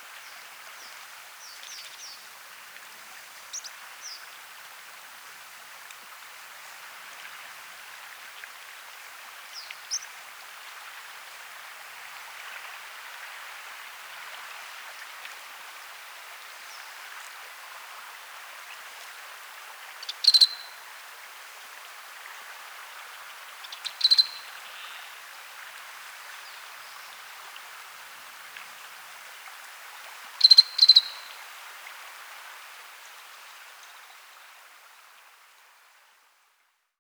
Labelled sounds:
Patagonian Forest Earthcreeper (Upucerthia saturatior)